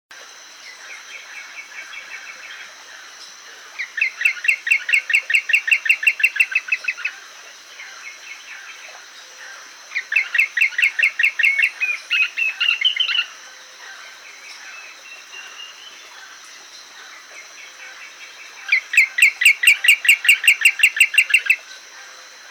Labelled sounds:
Dusky Antbird (Cercomacroides tyrannina)
- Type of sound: song
- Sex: female, male
- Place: São Gabriel da Cachoeira, Amazonas, Brazil
- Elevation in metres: 70
- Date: 2004-08-05 06:46
- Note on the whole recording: Right bank of rio Negro - terra firme forest - two pairs, in thick vegetation along a stream beside an open area